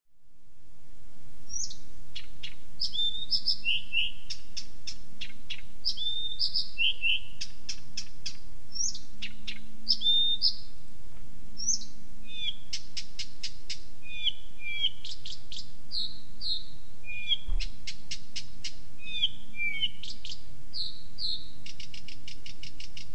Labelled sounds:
Blyth's Reed Warbler (Acrocephalus dumetorum)
- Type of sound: song
- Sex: male
- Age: adult
- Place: Ostrówek, Podlaskie Voivodeship, Poland
- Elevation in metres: 170
- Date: 2020-07-09 23:00
- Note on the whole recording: habitat: Shrubs near a village. Bird was singing from a willow. Recorded with Wildlife Acoustics SM4